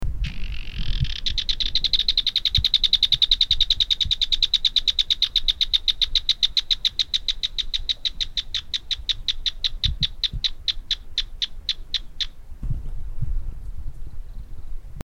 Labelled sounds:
Patagonian Canastero (Pseudasthenes patagonica)
- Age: adult
- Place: Puerto Madryn, Biedma, Chubut, Argentina
- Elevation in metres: 10
- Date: 2020-11-19 16:30